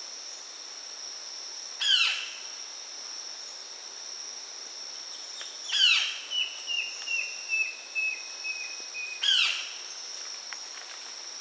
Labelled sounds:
White-bellied Woodpecker (Dryocopus javensis)
- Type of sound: call